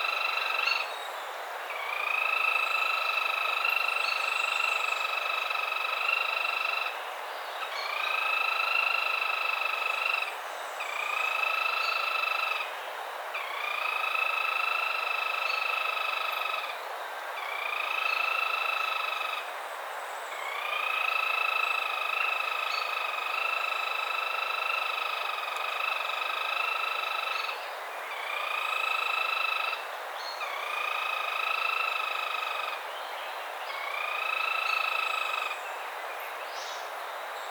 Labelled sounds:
Spillmann's Tapaculo (Scytalopus spillmanni)
- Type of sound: song